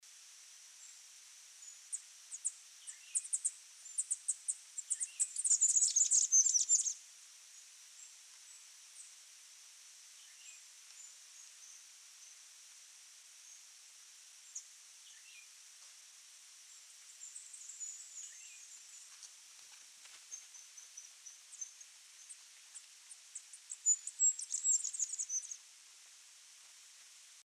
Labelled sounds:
Masked Flowerpiercer (Diglossa cyanea)
- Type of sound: song
- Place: Cotopaxi (Caripero Project area), Ecuador
- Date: 1998-03-29